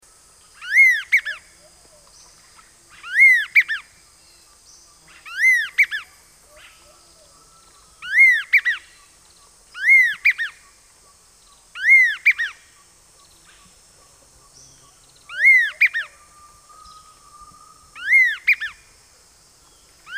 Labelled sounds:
White-rumped Sirystes (Sirystes albocinereus)
- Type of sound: song
- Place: Yasuní Research Station, Parque Nacional Yasuní, Orellana, Ecuador
- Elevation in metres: 250
- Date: 2010-08-22 16:00